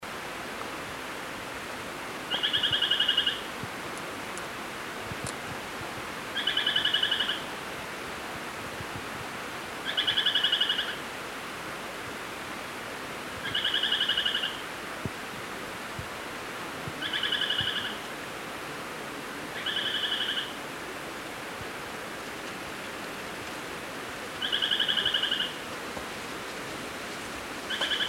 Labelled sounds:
Spillmann's Tapaculo (Scytalopus spillmanni)
- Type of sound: scold
- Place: Antioquia: Páramo de Frontino, Colombia
- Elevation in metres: 3150
- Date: 2004-08-13 12:20
- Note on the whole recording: Tape ref. A 473-516